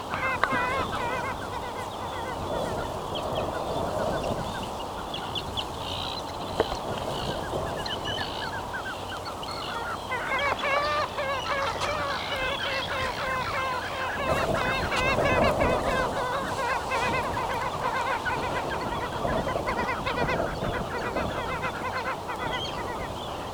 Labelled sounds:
Horned Grebe (Podiceps auritus)
- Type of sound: song
- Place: Northeastern Region, Iceland
- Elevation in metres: 40
- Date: 2018-07-27 06:00